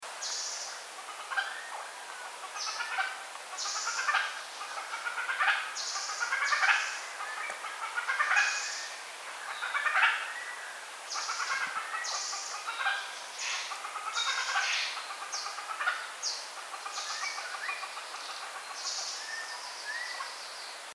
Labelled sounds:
Red Spurfowl (Galloperdix spadicea)
- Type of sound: call
- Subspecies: spadicea
- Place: Melghat Tiger Reserve, Maharashtra, India
- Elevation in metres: 650
- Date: 2016-01-29 06:49
- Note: Same bird as XC409700